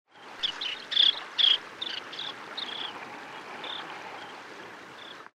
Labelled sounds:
Baird's Sandpiper (Calidris bairdii)
- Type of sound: call
- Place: Laguna Verde, Porvenir, XII Región, Chile
- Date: 2018-12-11 14:30